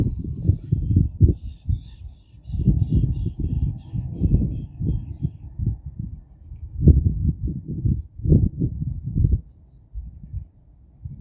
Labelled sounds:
Black Rail (Laterallus jamaicensis)
- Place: Saavedra (near Nehuentue), Cautín, Araucanía, Chile
- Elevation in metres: 0
- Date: 2022-03-04 17:00